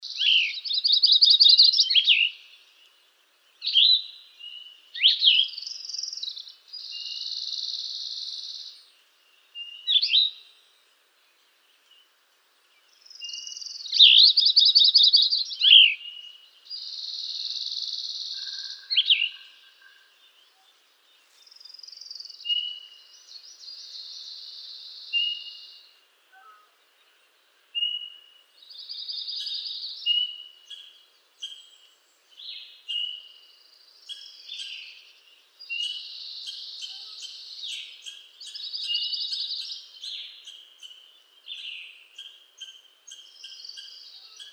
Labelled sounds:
Audubon's Warbler (Setophaga auduboni)
- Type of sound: song
- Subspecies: auduboni
- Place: Trout Creek, Wells Gray Provincial Park, British Columbia, Canada
- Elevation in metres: 750
- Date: 2014-06-28 05:15
- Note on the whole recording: Individual No 2 recorded here